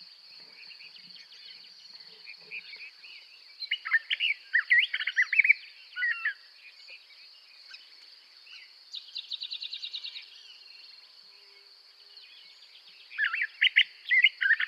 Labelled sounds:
Curve-billed Thrasher (Toxostoma curvirostre)
- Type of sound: song